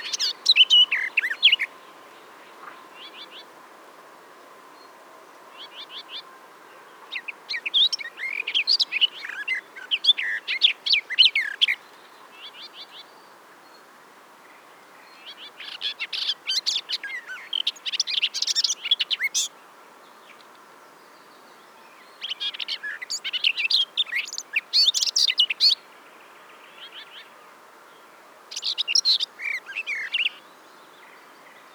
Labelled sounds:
Garden Warbler (Sylvia borin)
- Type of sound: song